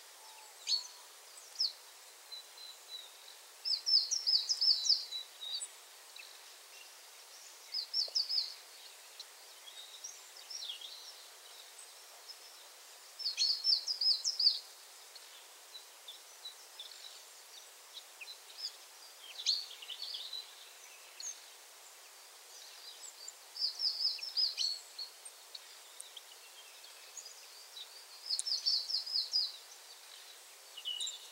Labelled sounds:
Coal Tit (Periparus ater)